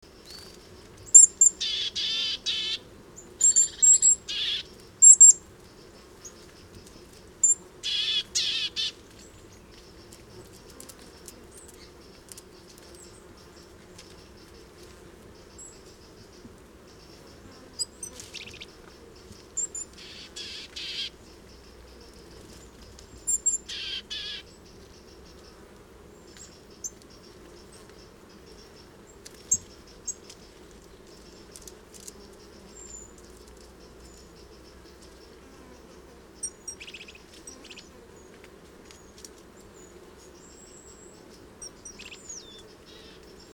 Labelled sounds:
Willow Tit (Poecile montanus)
- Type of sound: call
- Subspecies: montanus
- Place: Saint-Pierre-d'Entremont, Isère, Auvergne Rhône-Alpes, France
- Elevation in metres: 1500
- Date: 2015-08-07 10:00
- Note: Probably an independant juvenile